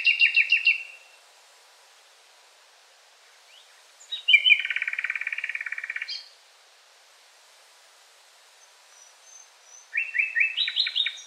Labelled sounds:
Common Nightingale (Luscinia megarhynchos)
- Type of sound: song